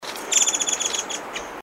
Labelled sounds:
Rufous Sibia (Heterophasia capistrata)
- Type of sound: call
- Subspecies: bayleyi
- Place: Trongsa, Trongsa, Bhutan
- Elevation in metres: 2200
- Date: 2012-11-09 11:30
- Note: In roadside foliage near the town